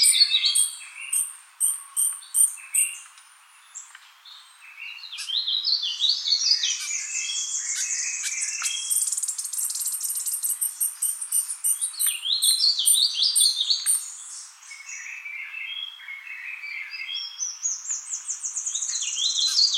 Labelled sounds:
Rufous-rumped Antwren (Euchrepomis callinota)
- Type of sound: song
- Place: Mindo (near San Carlos), Cantón San Miguel de Los Bancos, Pichincha, Ecuador
- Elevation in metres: 1500
- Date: 2023-10-03 06:00
- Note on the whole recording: 1st song begins ca. 4sec; capuchin in distant background